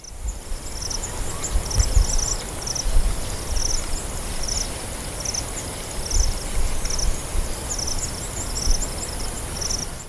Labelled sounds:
Grey Penduline Tit (Anthoscopus caroli)
- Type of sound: call
- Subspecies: caroli
- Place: Pioneer Lodge, Lusaka, Zambia
- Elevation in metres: 1200
- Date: 2013-03-03 10:00